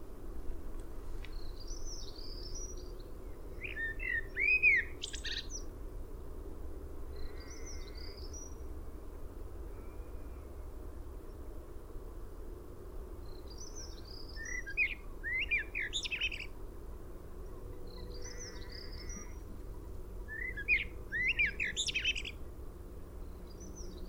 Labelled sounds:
Common Blackbird (Turdus merula)